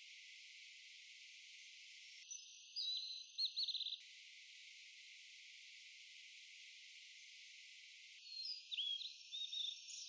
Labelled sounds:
Blue-and-white Flycatcher (Cyanoptila cyanomelana)
- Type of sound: song
- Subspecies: intermedia
- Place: Amgu, Primorsky Krai, Ussuriland, Far East Russia, Russian Federation
- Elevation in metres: 250
- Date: 2011-06-03 09:57
- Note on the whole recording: Includes strophe illustrated in Figure 3c of Leader and Carey (in press)